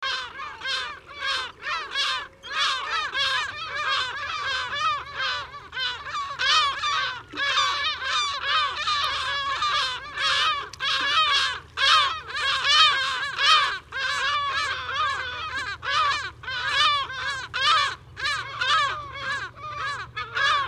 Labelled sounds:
Lesser Black-backed Gull (Larus fuscus)
- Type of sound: alarm call, parades
- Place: Virolahti, Kotka-Hamina, Kymenlaakso, Finland
- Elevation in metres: 10
- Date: 2004-07-01